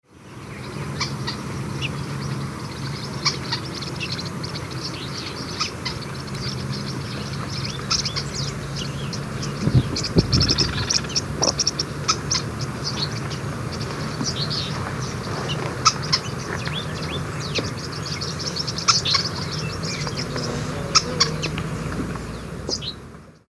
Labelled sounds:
Grey-and-white Tyrannulet (Pseudelaenia leucospodia)
- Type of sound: call
- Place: Guayas: 3 km E Pacoa Beach, Ecuador
- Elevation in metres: 10
- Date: 2002-03-10 10:38